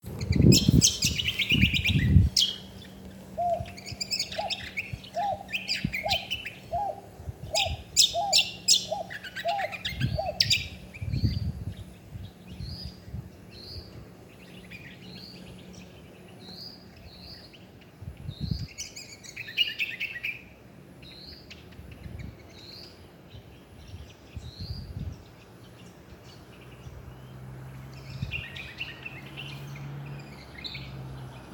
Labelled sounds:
Brown Honeyeater (Lichmera indistincta)
- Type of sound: song
- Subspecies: indistincta
- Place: Charles Darwin University, Darwin Municipality, Northern Territory, Australia
- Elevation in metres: 10
- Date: 2021-04-21 09:35